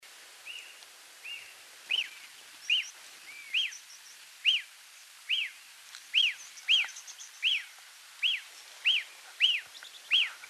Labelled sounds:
Chilean Elaenia (Elaenia chilensis)
- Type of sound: alarm call, call
- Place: Parque Nacional Vicente Pérez Rosales, Puerto Varas, Llanquihue, Los Lagos, Chile
- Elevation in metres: 810
- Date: 2020-02-26 15:56
- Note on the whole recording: DCB 799-13a